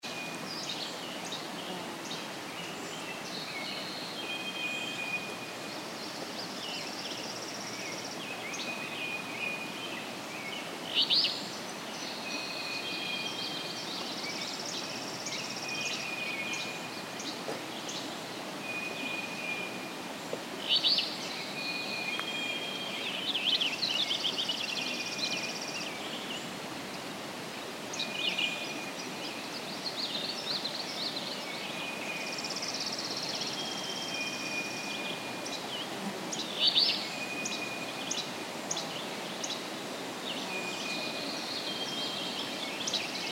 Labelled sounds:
Alder Flycatcher (Empidonax alnorum)
- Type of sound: song
- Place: Caroline (near Brooktondale), Tompkins County, New York, United States
- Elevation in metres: 460
- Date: 2019-06-07 09:30